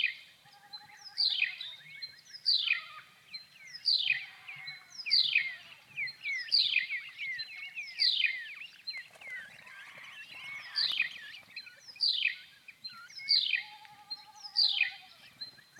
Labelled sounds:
Chirruping Wedgebill (Psophodes cristatus)
- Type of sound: song